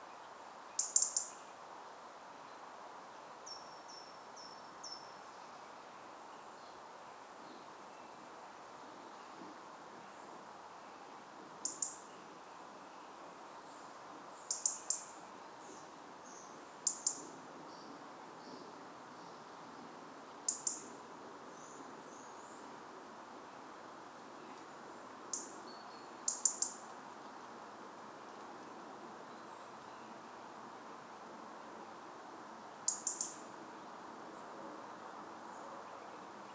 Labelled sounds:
European Robin (Erithacus rubecula)
- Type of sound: call